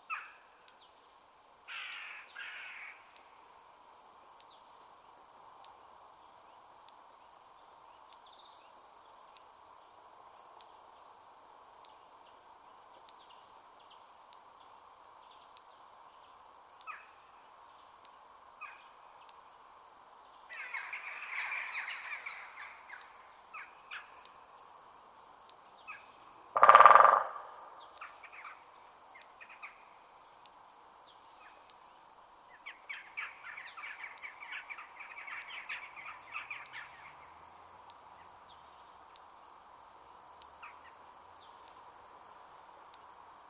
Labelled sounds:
Great Spotted Woodpecker (Dendrocopos major)